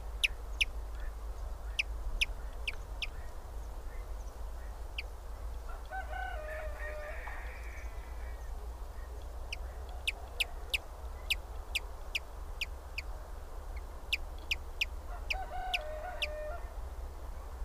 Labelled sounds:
Black-winged Kite (Elanus caeruleus)